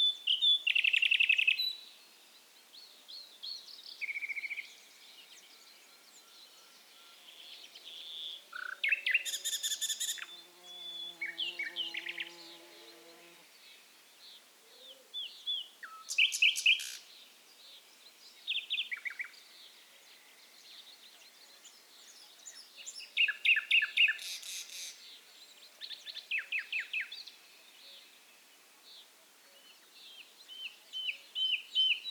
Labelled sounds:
Common Nightingale (Luscinia megarhynchos)
- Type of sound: song